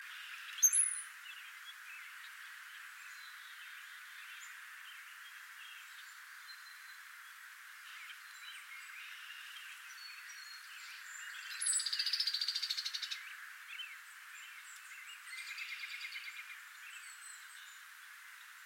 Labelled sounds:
Brown-headed Cowbird (Molothrus ater)
- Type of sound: call
- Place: Whitby, Durham Regional Municipality, Ontario, Canada
- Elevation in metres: 80
- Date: 2015-04-11 09:00